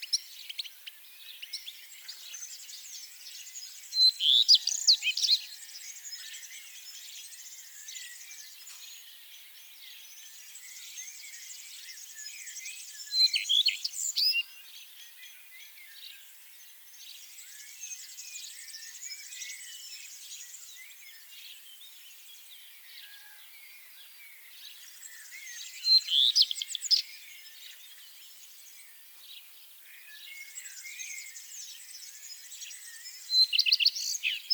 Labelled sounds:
Common Redstart (Phoenicurus phoenicurus)
- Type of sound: song